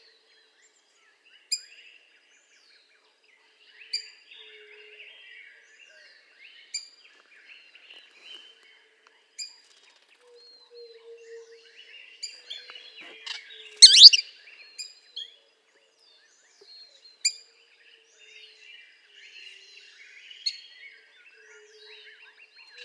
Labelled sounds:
Thick-billed Kingbird (Tyrannus crassirostris)
- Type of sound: call